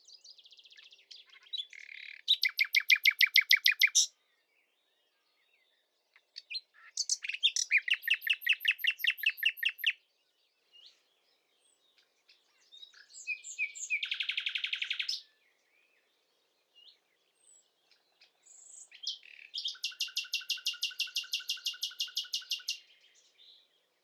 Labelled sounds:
Common Nightingale (Luscinia megarhynchos)
- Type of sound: song